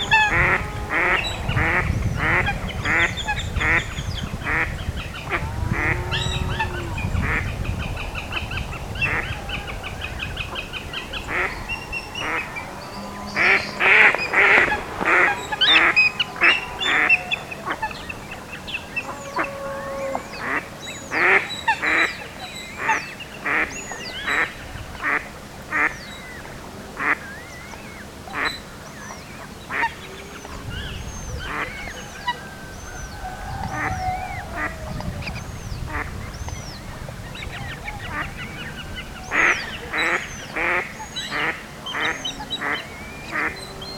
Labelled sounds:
Mallard (Anas platyrhynchos)
- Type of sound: alarm call